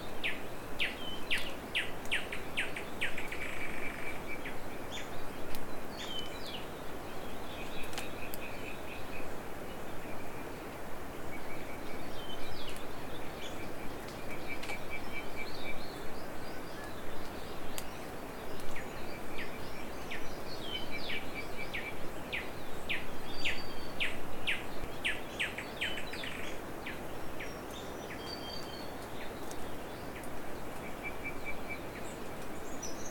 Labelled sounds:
Variegated Bristle Tyrant (Pogonotriccus poecilotis)
- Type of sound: song